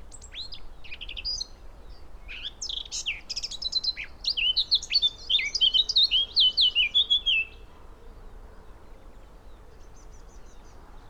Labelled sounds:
Eurasian Blackcap (Sylvia atricapilla)
- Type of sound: song